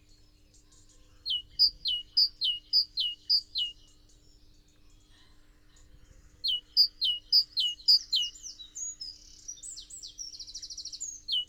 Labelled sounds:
Great Tit (Parus major)